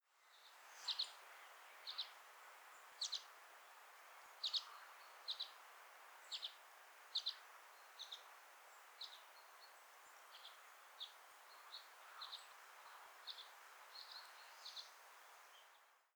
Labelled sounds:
Common Redpoll (Acanthis flammea)
- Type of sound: flight call
- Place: Den Hoorn Texel, Texel, Noord-Holland, Netherlands
- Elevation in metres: 0
- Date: 2016-10-16 10:08